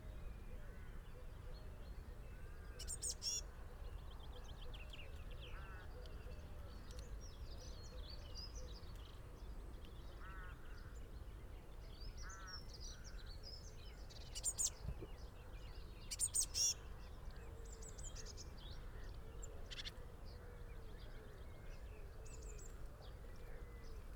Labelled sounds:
Eurasian Blue Tit (Cyanistes caeruleus)
- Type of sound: call
- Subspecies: obscurus
- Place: Ryedale District, (near Helperthorpe), North Yorkshire, England, United Kingdom
- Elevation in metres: 80
- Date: 0202-03-16 08:11